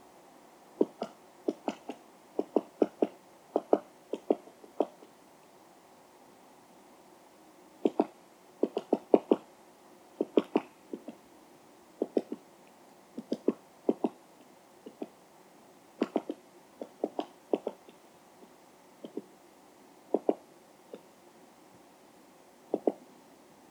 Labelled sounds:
Great Spotted Woodpecker (Dendrocopos major)
- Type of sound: drumming
- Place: Kåddis, Umeå, Västerbottens län, Sweden
- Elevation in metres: 60
- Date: 2017-09-25 15:00
- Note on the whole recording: Searching for food on a dead pine